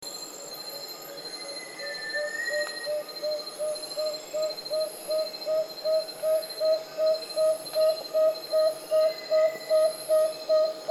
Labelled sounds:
Tawny-bellied Screech Owl (Megascops watsonii)
- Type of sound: song
- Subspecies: usta
- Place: Purus River, Boca do Acre, State of Amazonas, Brazil
- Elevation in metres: 150
- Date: 2017-07-24 04:00
- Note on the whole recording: FCF02237 - Fonoteca Casa da Floresta